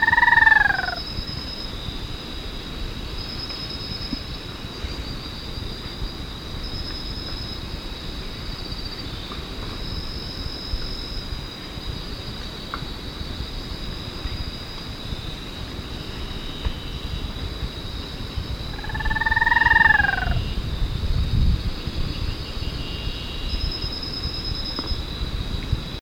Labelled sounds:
Choco Screech Owl (Megascops centralis)
- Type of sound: song